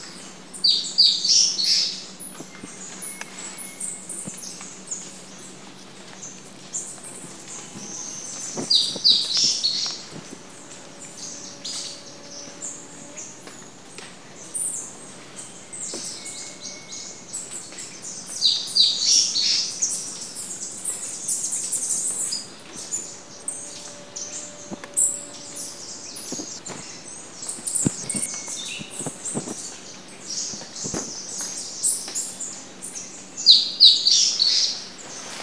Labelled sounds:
Streak-headed Antbird (Drymophila striaticeps)
- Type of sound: song
- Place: Cabañas San Isidro, Cosanga, Napo, Ecuador
- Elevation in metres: 2100
- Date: 2017-11-12 11:00